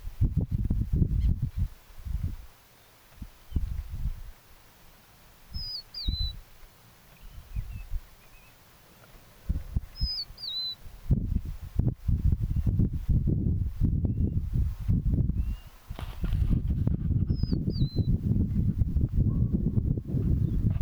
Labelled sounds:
Rufous-naped Lark (Mirafra africana)
- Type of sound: song